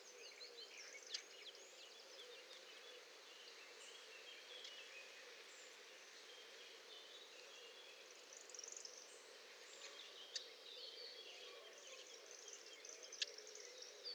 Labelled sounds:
Common Grasshopper Warbler (Locustella naevia)
- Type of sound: alarm call, call, flight call, subsong, various calls
- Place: Gif-sur-Yvette, Essonne, Île-de-France, France
- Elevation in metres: 70
- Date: 2020-07-26 06:00